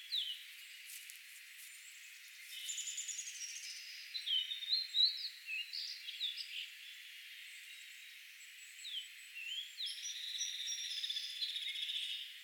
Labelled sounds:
Red Fox Sparrow (Passerella iliaca)
- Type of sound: song